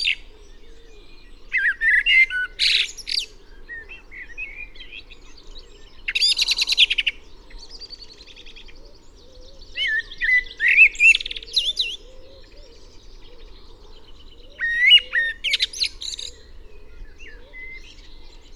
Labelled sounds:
Common Blackbird (Turdus merula)
- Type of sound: song